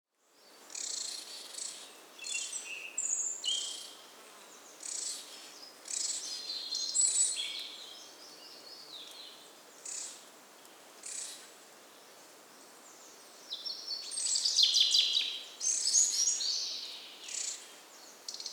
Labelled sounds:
Coal Tit (Periparus ater)
- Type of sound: call
- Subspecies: phaeonotus
- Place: Makarud, Mazandaran Province, Iran
- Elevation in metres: 1400
- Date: 2022-04-20 09:30